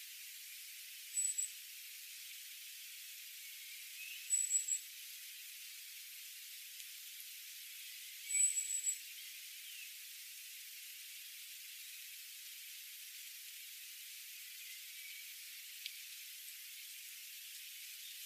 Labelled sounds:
Common Firecrest (Regulus ignicapilla)